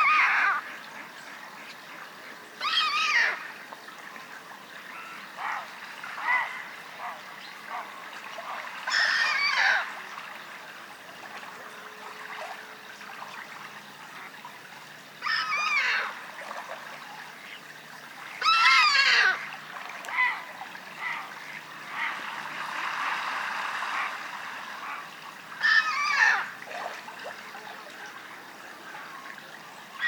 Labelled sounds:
Black-headed Gull (Chroicocephalus ridibundus)
- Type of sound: flight call